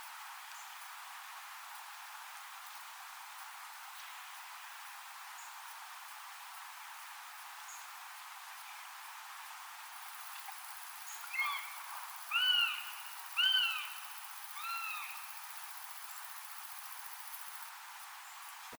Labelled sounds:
Northern Goshawk (Accipiter gentilis)
- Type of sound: call